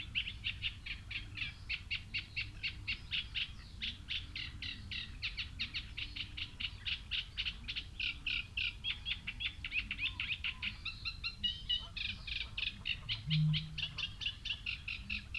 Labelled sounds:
Eurasian Bittern (Botaurus stellaris)
- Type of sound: song